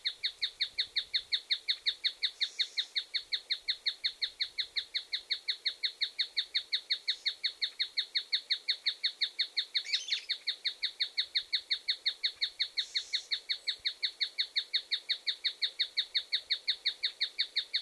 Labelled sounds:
Mouse-colored Tapaculo (Scytalopus speluncae)
- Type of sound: song